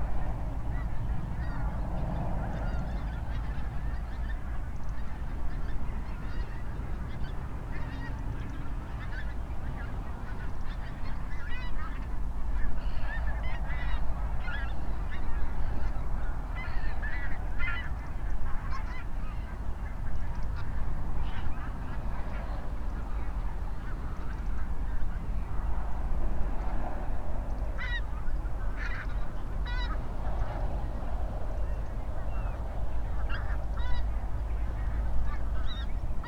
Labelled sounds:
Pink-footed Goose (Anser brachyrhynchus)